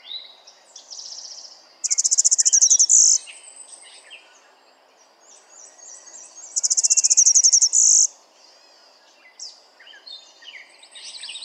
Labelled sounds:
Blue-winged Warbler (Vermivora cyanoptera)
- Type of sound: song